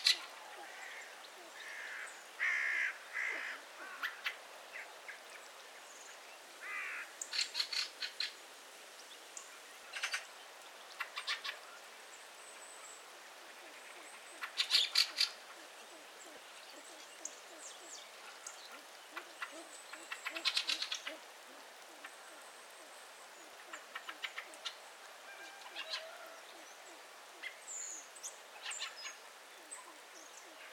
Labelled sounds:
Fieldfare (Turdus pilaris)